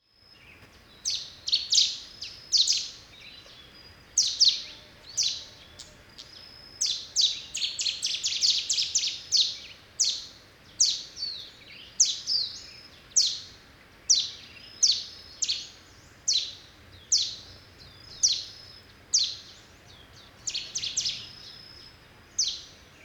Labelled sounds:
Rufescent Prinia (Prinia rufescens)
- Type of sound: call, song
- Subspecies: beavani
- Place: Thikhong Substation, Thung Yai Naresuan Wildlife Sanctuary, Thailand
- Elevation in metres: 800
- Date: 2017-12-09 09:00